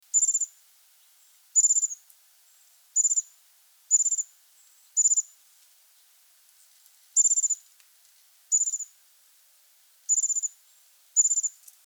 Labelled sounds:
American Bushtit (Psaltriparus minimus)
- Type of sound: song
- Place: Lafayette, Boulder, Colorado, United States
- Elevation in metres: 1600
- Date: 2015-03-06 08:34
- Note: Counter-singing American Bushtits on South Fork Drive, Lafayette, Boulder County, Colorado. One bird is fairly close, the other rather distant. These are the same birds as in XC215757 and XC215758